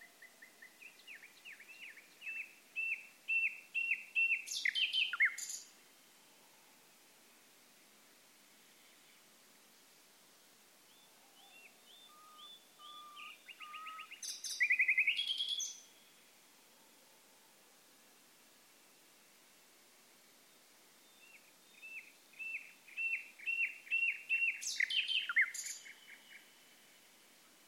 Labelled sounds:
Common Nightingale (Luscinia megarhynchos)
- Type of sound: song